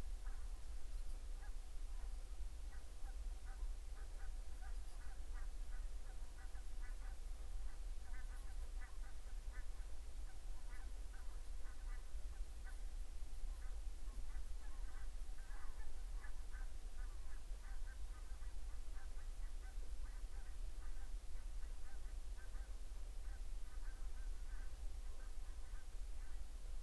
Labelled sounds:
Barnacle Goose (Branta leucopsis)
- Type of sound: nocturnal flight call